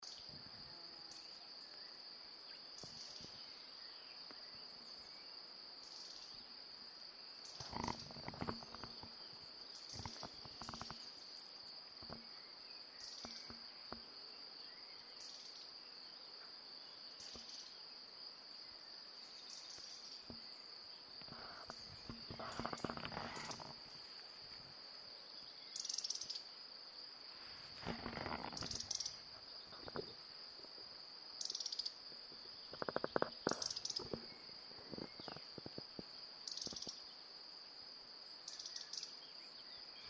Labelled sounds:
Long-tailed Tit (Aegithalos caudatus)
- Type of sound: call
- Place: Sierra de Béjar (near Navalmoral), Salamanca, Castilla y León, Spain
- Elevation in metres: 850
- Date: 2021-05-17 19:30